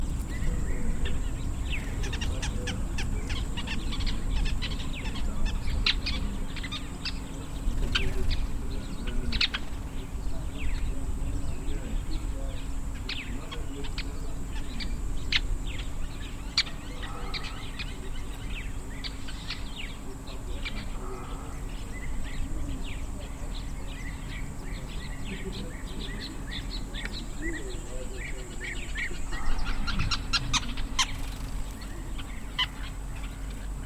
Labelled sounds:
Sociable Weaver (Philetairus socius)
- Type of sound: call
- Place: Okaukuejo, Oshana Region, Namibia
- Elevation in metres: 1100
- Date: 2016-10-24 16:00